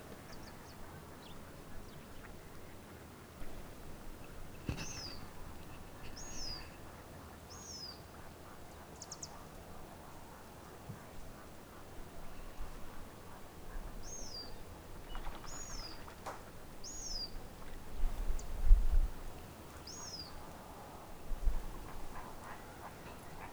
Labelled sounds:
Western Marsh Harrier (Circus aeruginosus)
- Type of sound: call